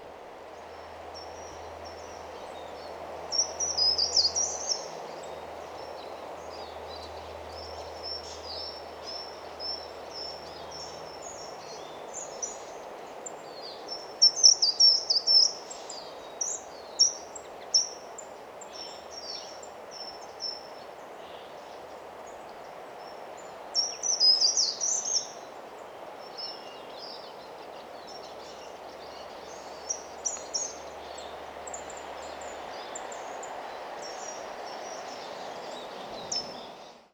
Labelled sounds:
Short-toed Treecreeper (Certhia brachydactyla)